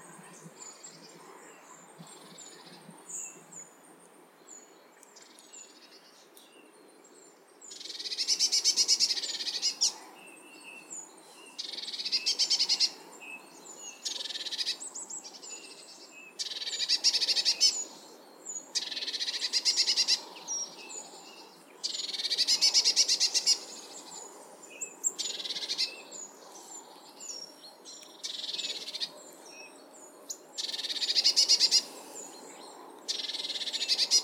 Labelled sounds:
Eurasian Blue Tit (Cyanistes caeruleus)
- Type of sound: alarm call